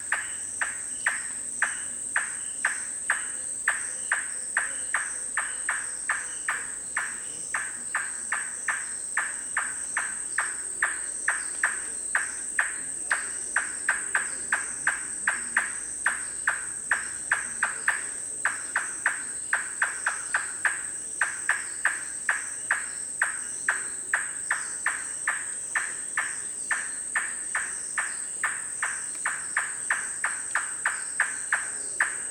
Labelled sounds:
Western Nicator (Nicator chloris)
- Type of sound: song